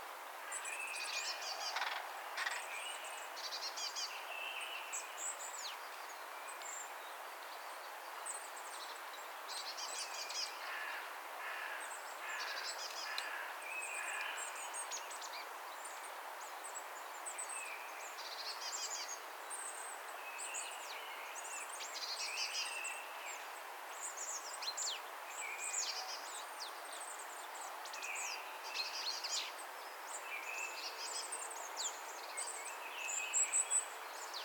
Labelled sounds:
Goldcrest (Regulus regulus)
- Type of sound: subsong
- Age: adult
- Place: Galscherlend, Schlins, Walgau, Vorarlberg, Austria
- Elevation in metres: 600
- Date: 2021-02-06 14:40
- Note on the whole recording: feeding in a spruce tree at the forest edge, ca. 12m distance, I did not hear anything (sadly), but had some hope I will catch some calls on the recording